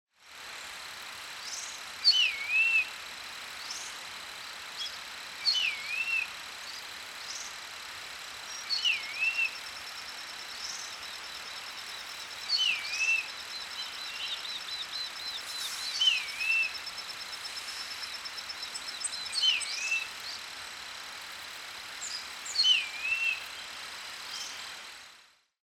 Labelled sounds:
Grey-streaked Honeyeater (Ptiloprora perstriata)